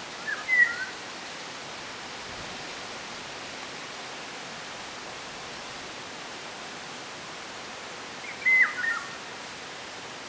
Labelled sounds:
Eurasian Golden Oriole (Oriolus oriolus)
- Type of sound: song